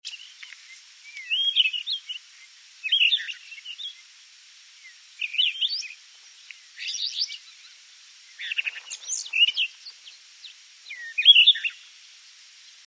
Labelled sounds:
Cape Robin-Chat (Cossypha caffra)
- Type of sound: song
- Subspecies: caffra
- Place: De Hoop Nature Reserve, South Africa
- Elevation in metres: 100
- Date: 2010-07-24 11:13